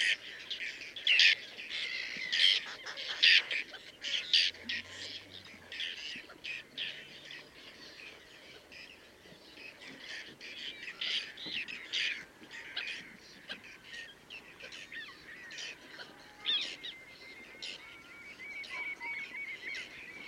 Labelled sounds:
Whiskered Tern (Chlidonias hybrida)